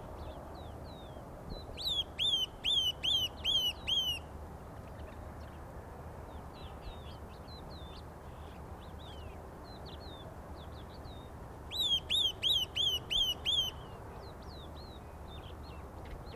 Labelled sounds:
Arabian Babbler (Argya squamiceps)
- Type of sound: call